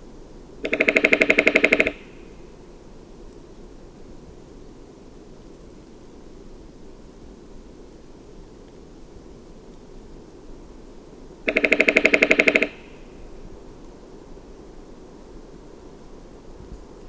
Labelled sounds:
Eurasian Three-toed Woodpecker (Picoides tridactylus)
- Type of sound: drumming